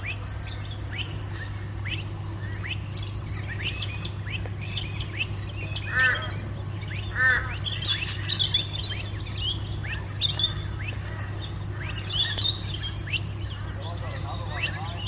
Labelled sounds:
Blue-faced Honeyeater (Entomyzon cyanotis)
- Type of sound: alarm call